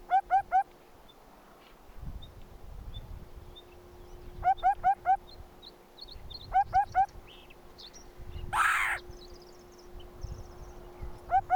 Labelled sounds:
Eurasian Hoopoe (Upupa epops)